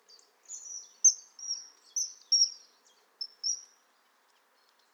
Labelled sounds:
Common Kingfisher (Alcedo atthis)
- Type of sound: flight call
- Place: Herblay, Val-d'Oise, Île-de-France, France
- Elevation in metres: 20
- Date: 2021-12-19 09:00